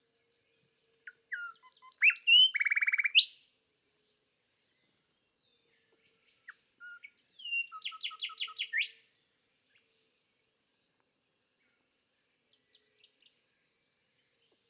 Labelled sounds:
Sinaloa Wren (Thryophilus sinaloa)
- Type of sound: song